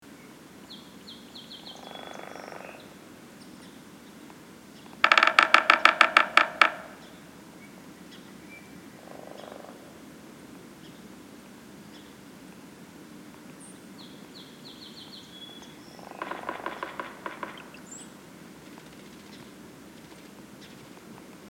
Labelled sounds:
Yellow-bellied Sapsucker (Sphyrapicus varius)
- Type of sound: drumming
- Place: Miesville Ravine Park Reserve, Goodhue County, Minnesota, United States
- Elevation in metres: 220
- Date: 2014-04-18 08:58
- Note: Several birds drumming in response at edge of woods. Overcast and cold. Recorded with homemade parabolic reflector and Sony PCM-M10